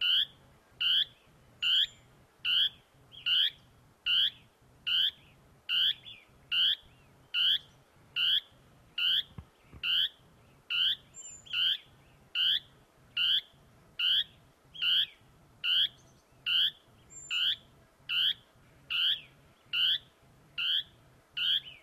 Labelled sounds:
Dusky Tapaculo (Scytalopus fuscus)
- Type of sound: song